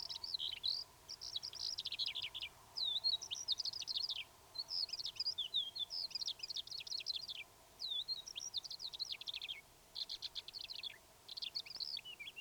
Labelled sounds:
Calandra Lark (Melanocorypha calandra)
- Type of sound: song